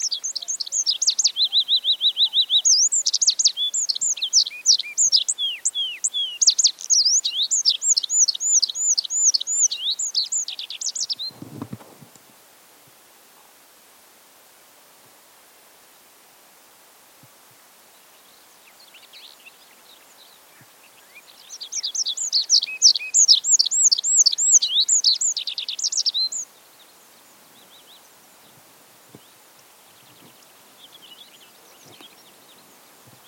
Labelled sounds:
Olive-backed Pipit (Anthus hodgsoni)
- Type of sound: song
- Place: Umnudelger, Khentii, Mongolia
- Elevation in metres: 1300
- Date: 2016-06-06 15:00